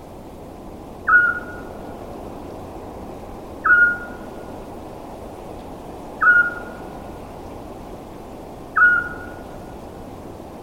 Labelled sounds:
Eurasian Scops Owl (Otus scops)
- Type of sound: song